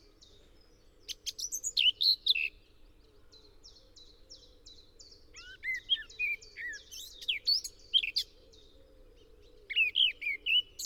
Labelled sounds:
Eurasian Blackcap (Sylvia atricapilla)
- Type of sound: song